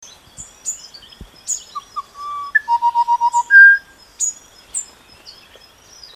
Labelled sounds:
Rufous-and-white Wren (Thryophilus rufalbus)
- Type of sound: song
- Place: Finca Daniel, Costa Rica
- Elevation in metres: 600
- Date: 2002-07-16 14:00